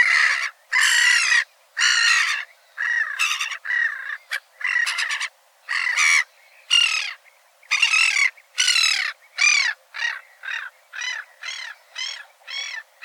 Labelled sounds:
Black-headed Gull (Chroicocephalus ridibundus)
- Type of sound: call